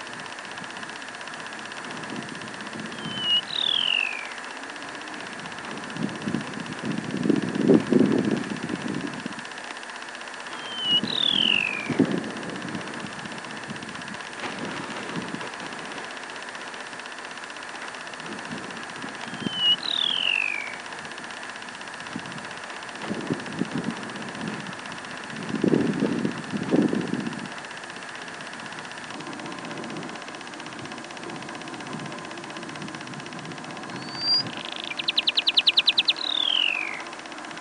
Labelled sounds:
African Rock Pipit (Anthus crenatus)
- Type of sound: song